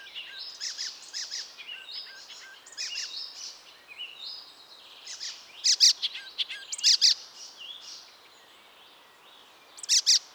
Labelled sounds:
Icterine Warbler (Hippolais icterina)
- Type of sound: song